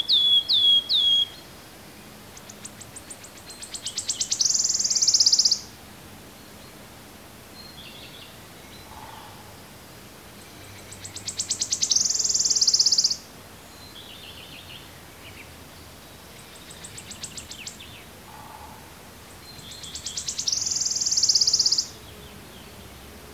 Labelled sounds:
Wood Warbler (Phylloscopus sibilatrix)